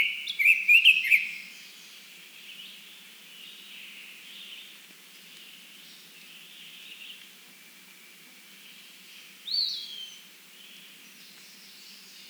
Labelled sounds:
Summer Tanager (Piranga rubra)
- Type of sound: song